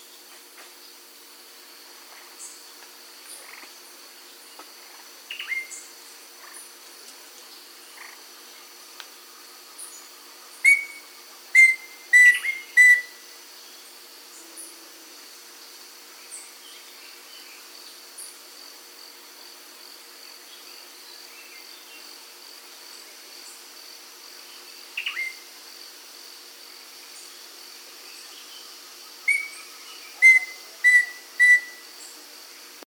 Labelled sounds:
Black-faced Antthrush (Formicarius analis)
- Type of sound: song